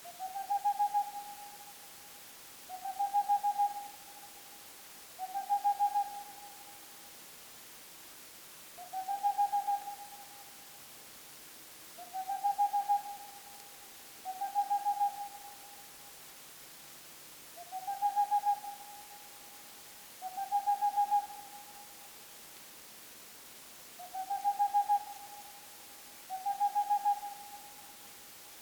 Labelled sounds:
Boreal Owl (Aegolius funereus)